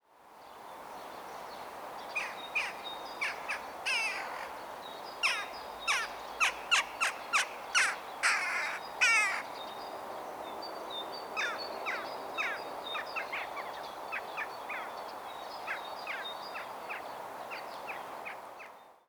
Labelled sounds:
Western Jackdaw (Coloeus monedula)
- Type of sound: flight call
- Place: Tartu, Tartu City, Tartu maakond, Estonia
- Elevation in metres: 70
- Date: 2023-03-03 11:00